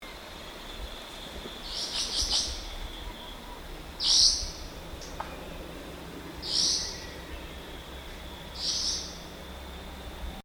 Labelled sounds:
Blue Whistling Thrush (Myophonus caeruleus)
- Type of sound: song
- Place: Nameri National Park, Assam, India
- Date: 2009-02-09